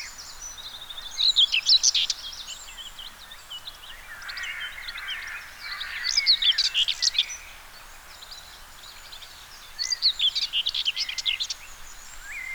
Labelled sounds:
Common Whitethroat (Curruca communis)
- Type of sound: song